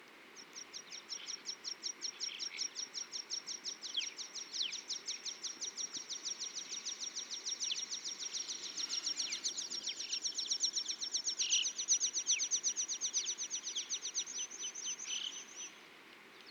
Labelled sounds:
Water Pipit (Anthus spinoletta)
- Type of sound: song
- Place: Le Reposoir, Haute-Savoie, Auvergne-Rhône-Alpes, France
- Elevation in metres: 2100
- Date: 2020-06-08 7:00